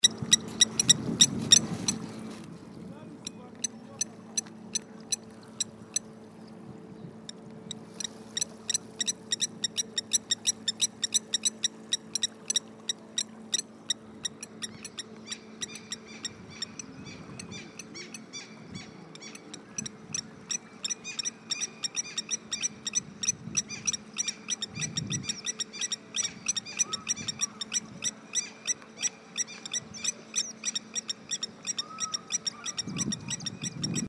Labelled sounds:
Blacksmith Lapwing (Vanellus armatus)
- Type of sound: alarm call
- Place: Malewa, Naivasha, Nakuru County, Kenya
- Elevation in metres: 1900
- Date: 2019-09-17 10:00